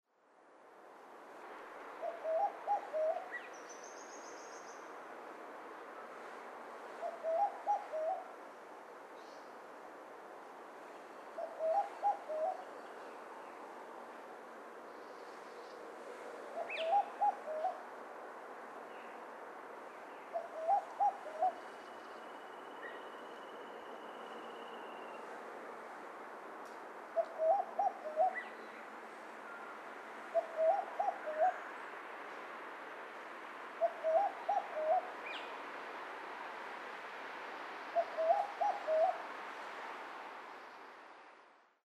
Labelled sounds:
Bar-shouldered Dove (Geopelia humeralis)
- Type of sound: song
- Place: Port Douglas, Queensland, Australia
- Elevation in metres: 10
- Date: 2015-08-17 06:00